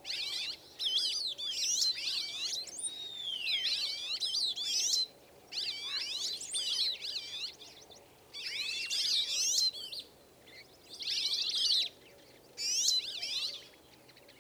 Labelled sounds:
Rock Sparrow (Petronia petronia)
- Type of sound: call